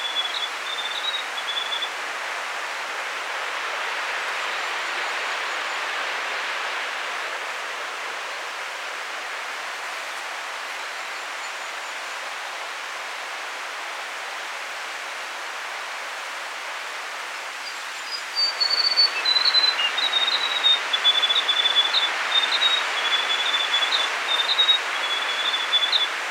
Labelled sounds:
Grey Gerygone (Gerygone igata)